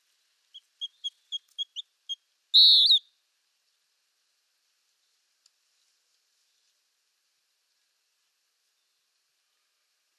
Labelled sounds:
Western Wood Pewee (Contopus sordidulus)
- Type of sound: call